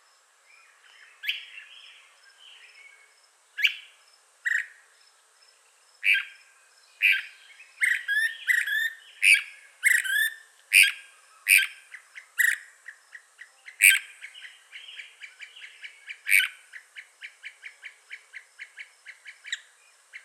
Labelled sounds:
Brown-crested Flycatcher (Myiarchus tyrannulus)